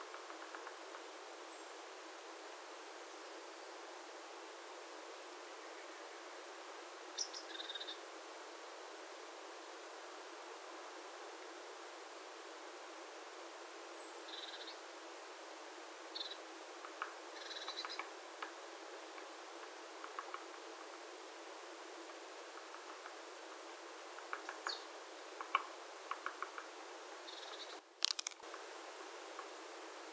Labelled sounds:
Marsh Tit (Poecile palustris)
- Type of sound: call